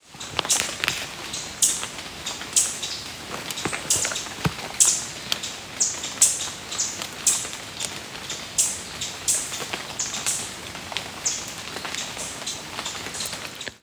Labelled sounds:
Orange-billed Sparrow (Arremon aurantiirostris)
- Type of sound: song
- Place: La Esmeralda, Santa María Chimalapa, Oaxaca, Mexico
- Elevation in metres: 100
- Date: 2022-11-25 7:45